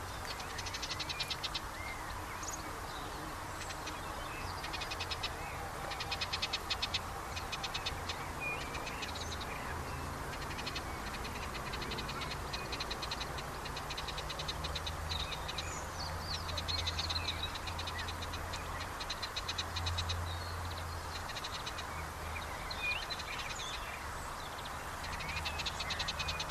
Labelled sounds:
Melodious Warbler (Hippolais polyglotta)
- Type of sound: alarm call